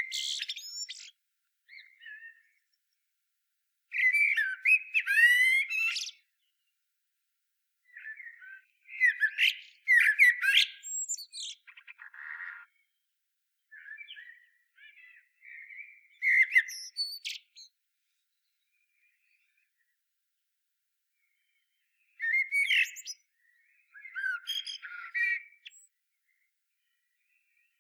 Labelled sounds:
Common Blackbird (Turdus merula)
- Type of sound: song